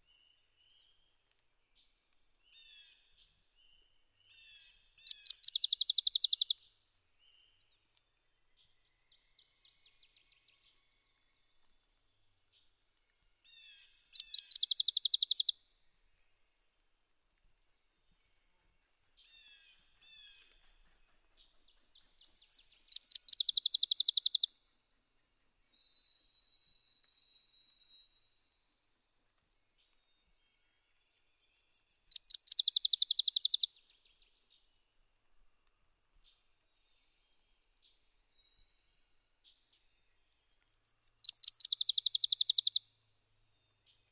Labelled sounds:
Tennessee Warbler (Leiothlypis peregrina)
- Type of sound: song